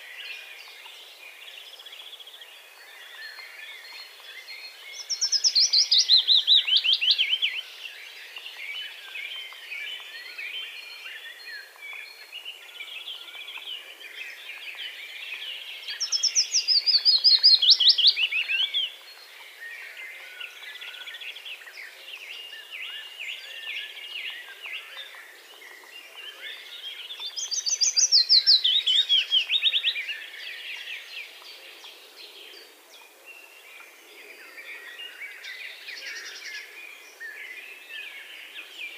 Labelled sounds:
Willow Warbler (Phylloscopus trochilus)
- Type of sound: song